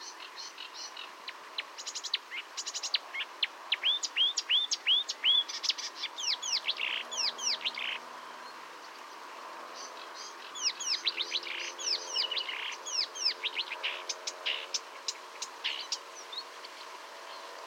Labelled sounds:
Marsh Warbler (Acrocephalus palustris)